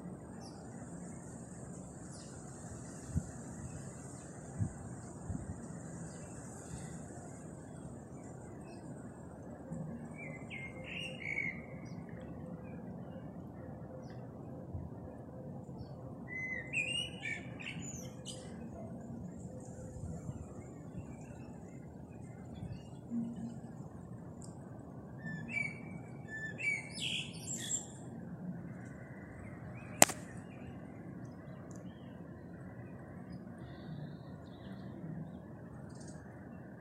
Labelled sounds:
Common Blackbird (Turdus merula)
- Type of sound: song